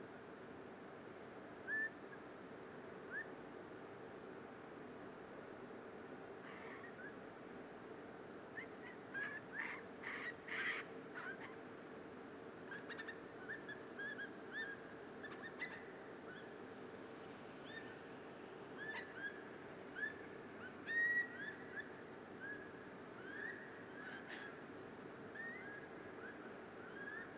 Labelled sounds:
Eurasian Curlew (Numenius arquata)
- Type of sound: nocturnal flight call
- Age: adult
- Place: Hel, Powiat pucki, Pomorskie, Poland
- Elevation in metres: 0
- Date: 2023-04-18 02:30
- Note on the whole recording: Which species where migrating at that night? Were there any gesse among them?